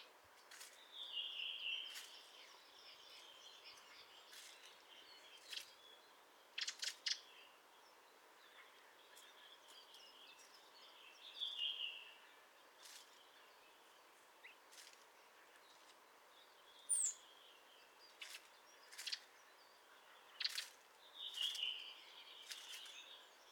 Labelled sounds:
Redwing (Turdus iliacus)